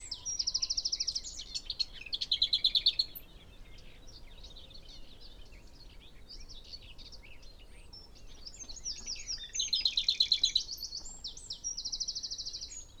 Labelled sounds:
Lesser Whitethroat (Curruca curruca)
- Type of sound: song
- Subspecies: curruca
- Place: Ryedale District (near Helperthorpe), North Yorkshire, England, United Kingdom
- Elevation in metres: 80
- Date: 2023-05-14 05:43